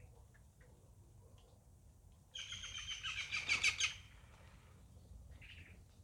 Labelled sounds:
European Green Woodpecker (Picus viridis)
- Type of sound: alarm call
- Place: Stiens, Leeuwarden, Friesland, Netherlands
- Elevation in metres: 0
- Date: 2021-10-09 08:31
- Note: bird came flying by in panic, then hid away in vegetation. Samsung galaxy A40 with Saramonic smartmic and deadcat